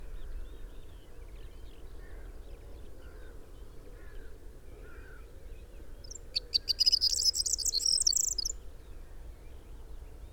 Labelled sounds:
Corn Bunting (Emberiza calandra)
- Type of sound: song
- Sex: male
- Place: Ryedale District (near Helperthorpe), North Yorkshire, England, United Kingdom
- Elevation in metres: 90
- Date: 2012-05-11 07:11